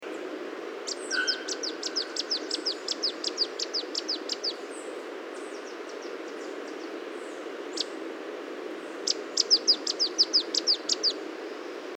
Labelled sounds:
Streak-capped Antwren (Terenura maculata)
- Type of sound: song
- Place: trail between Hotel Donati and Hotel Simon, Itatiaia NP, RJ, Brazil
- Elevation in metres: 1000
- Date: 2010-08-30 13:04
- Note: Bird seen in canopy